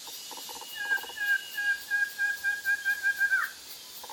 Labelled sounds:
Plain-winged Antshrike (Thamnophilus schistaceus)
- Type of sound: song
- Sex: male
- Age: adult
- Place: Sinop, Mato Grosso, Estrada Clotilde, Brazil
- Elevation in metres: 380
- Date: 2022-09-23 10:54
- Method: in the hand